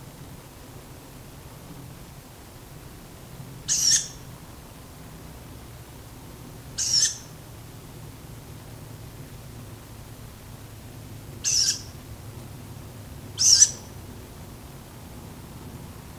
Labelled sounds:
Tawny Owl (Strix aluco)
- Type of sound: begging call